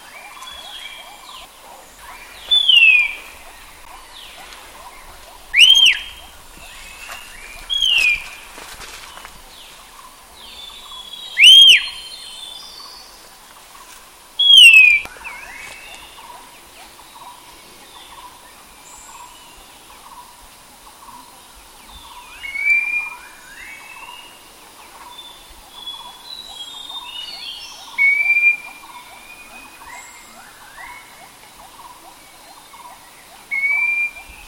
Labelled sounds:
Streaked Wren-Babbler (Gypsophila brevicaudata)